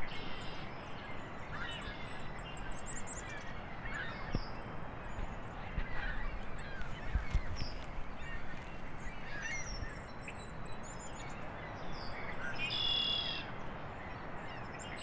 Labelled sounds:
Golden-crowned Kinglet (Regulus satrapa)